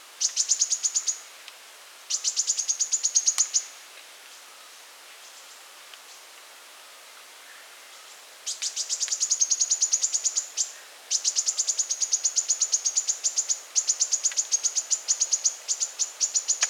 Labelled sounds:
Mrs. Gould's Sunbird (Aethopyga gouldiae)
- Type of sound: call